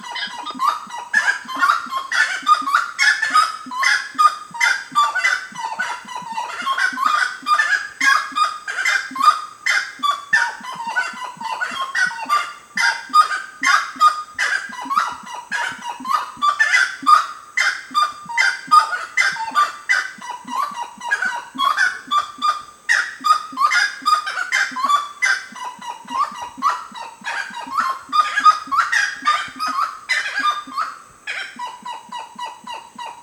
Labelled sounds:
Grey-cowled Wood Rail (Aramides cajaneus)
- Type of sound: duet
- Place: La Chunga Trail, Panama
- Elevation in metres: 30
- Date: 2022-03-08 16:27